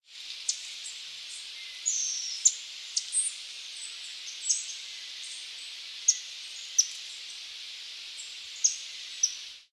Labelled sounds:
Handsome Flycatcher (Nephelomyias pulcher)
- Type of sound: call
- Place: Manu road high, Peru
- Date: 2009-07-20 10:00
- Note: ID certainty 90%. (Archiv. tape 541 side A track 159 seq. A)